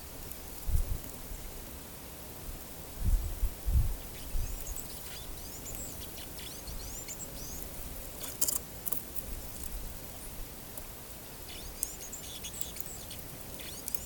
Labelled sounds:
Great Tit (Parus major)